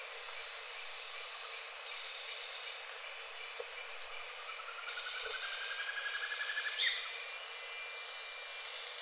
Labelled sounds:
Greyish Mourner (Rhytipterna simplex)
- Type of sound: song
- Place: Alto Japurá, margem esquerda., Brazil
- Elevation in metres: 120
- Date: 2014-09-18 11:00